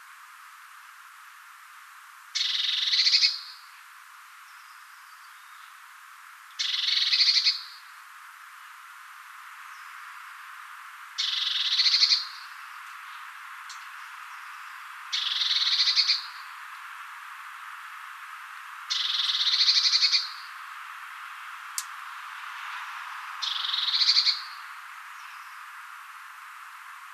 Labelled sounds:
Eurasian Blue Tit (Cyanistes caeruleus)
- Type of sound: call